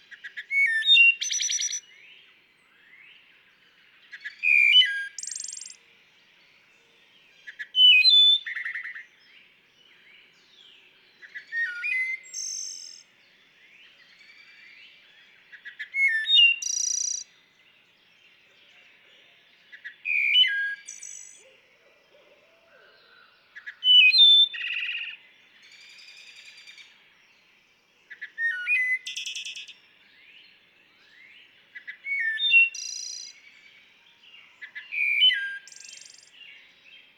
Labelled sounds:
Wood Thrush (Hylocichla mustelina)
- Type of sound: dawn song